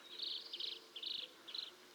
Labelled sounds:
Alpine Accentor (Prunella collaris)
- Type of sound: call, trill
- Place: Le Reposoir, Haute-Savoie, Auvergne-Rhône-Alpes, France
- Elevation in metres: 1900
- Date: 2020-06-11 07:00